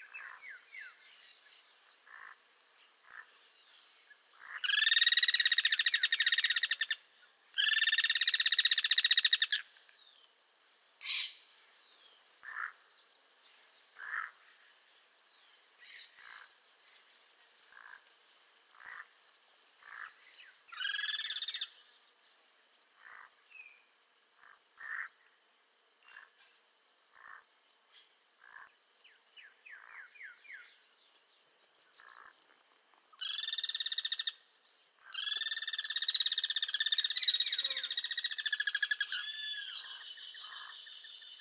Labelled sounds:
Guira Cuckoo (Guira guira)